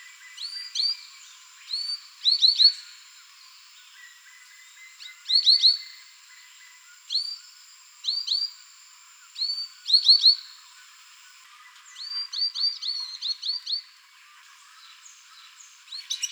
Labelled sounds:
Plumbeous Euphonia (Euphonia plumbea)